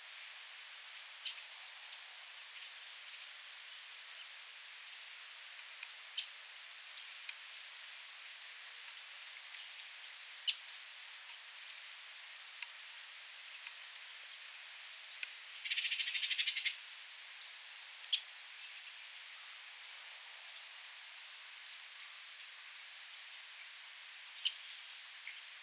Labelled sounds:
Wilson's Warbler (Cardellina pusilla)
- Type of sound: call
- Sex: male
- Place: Tlalpan (near Ciudad de México), Ciudad de México, Mexico
- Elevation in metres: 2300
- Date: 2020-10-31 07:00